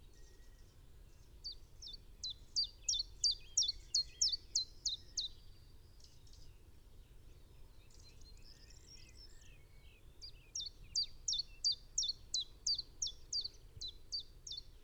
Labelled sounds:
Common Chiffchaff (Phylloscopus collybita)
- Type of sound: song